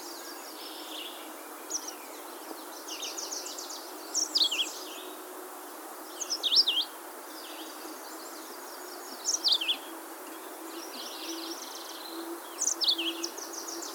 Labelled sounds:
Philadelphia Vireo (Vireo philadelphicus)
- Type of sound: song